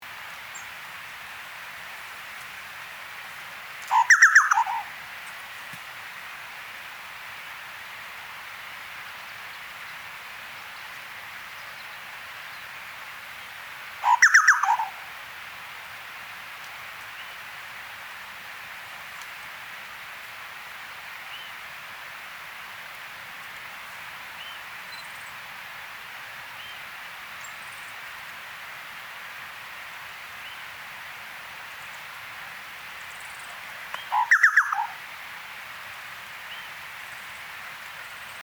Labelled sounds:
Chucao Tapaculo (Scelorchilus rubecula)
- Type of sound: song
- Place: Cascadas Nivinco, Los Lagos, Neuquén, Argentina
- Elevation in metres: 900
- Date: 2019-01-13 12:00
- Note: About 20ft away in bamboo patch inside Nothofagus forest